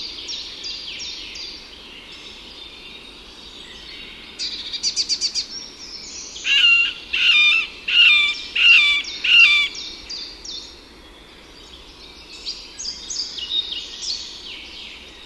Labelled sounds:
Middle Spotted Woodpecker (Dendrocoptes medius)